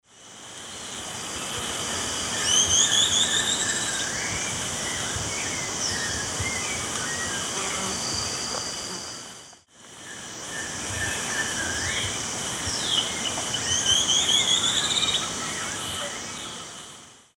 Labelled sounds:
Slaty Becard (Pachyramphus spodiurus)
- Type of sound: song
- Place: Loja: 3 km S of Pindal, Ecuador
- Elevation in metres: 1150